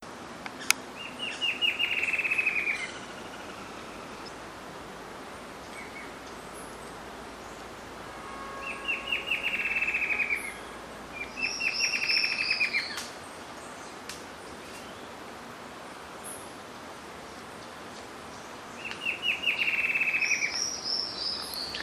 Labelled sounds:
Rufous-margined Antwren (Herpsilochmus rufimarginatus)
- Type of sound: song
- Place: Balneário Camboriú, Balneário Camboriú, Santa Catarina, Brazil
- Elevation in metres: 70
- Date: 2014-08-19 10:00